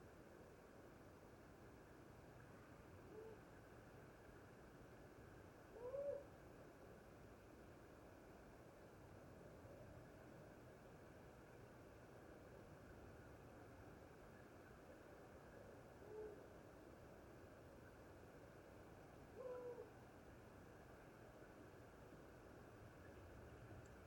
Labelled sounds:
Long-eared Owl (Asio otus)
- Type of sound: duet
- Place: Saleen Creek, County Cork, Ireland
- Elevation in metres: 0
- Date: 2023-01-01 00:00